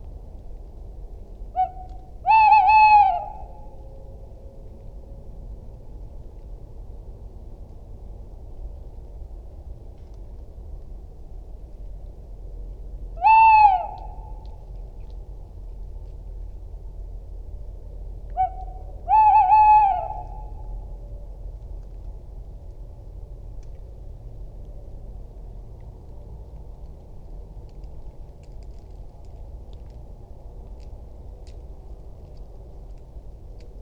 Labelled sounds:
Tawny Owl (Strix aluco)
- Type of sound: song